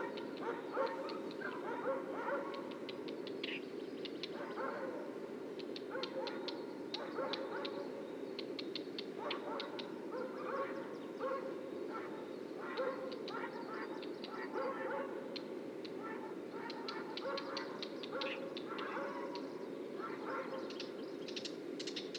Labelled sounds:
Thick-billed Warbler (Arundinax aedon)
- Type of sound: song